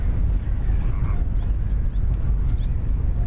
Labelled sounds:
Little Tern (Sternula albifrons)
- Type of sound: flight call
- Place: Mas d'Agon, Camargue, France
- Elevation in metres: 0
- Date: 2023-07-25 09:00